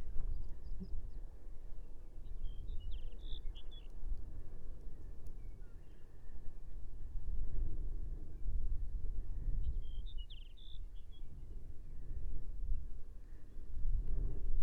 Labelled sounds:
Sagebrush Sparrow (Artemisiospiza nevadensis)